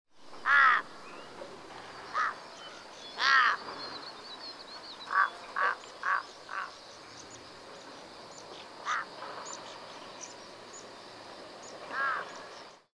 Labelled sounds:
Large-billed Crow (Corvus macrorhynchos)